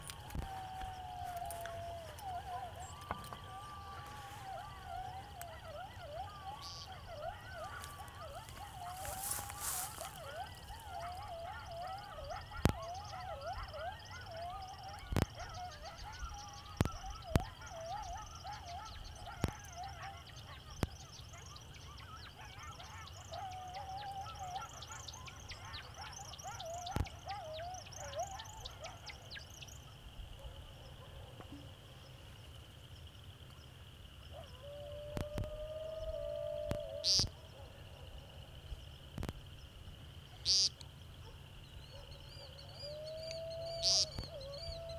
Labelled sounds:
American Woodcock (Scolopax minor)
- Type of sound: "peent", call, flight/wing-chipper
- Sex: male
- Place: 4 (near Benton), Bossier Parish, Louisiana, United States
- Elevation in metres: 70
- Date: 2015-02-08 18:29
- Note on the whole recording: Fol XC217792 Distant calling birds at first (3-4 total males here, six in general area) Close "roding" display wing sounds, followed by very close call series after bird lands ~20' away from my position beginning just after 0:36 Coyotes letting go!